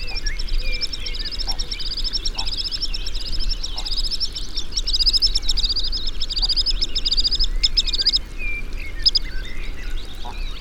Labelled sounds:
Common Sandpiper (Actitis hypoleucos)